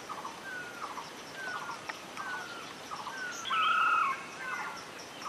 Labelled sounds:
Red Junglefowl (Gallus gallus)
- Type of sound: call
- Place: Bardia National Park, Churia Hill, Nepal
- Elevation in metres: 550
- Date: 2015-05-18 09:30